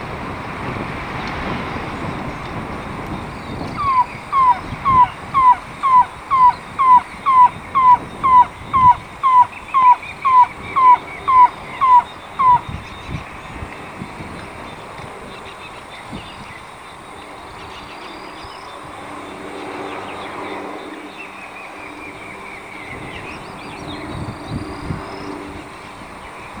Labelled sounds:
Dwarf Cuckoo (Coccycua pumila)
- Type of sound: aberrant, song
- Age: adult
- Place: Taratara, Venezuela
- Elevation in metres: 40
- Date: 2020-08-12 09:00
- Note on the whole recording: Grabado tres veces. Durante la mañana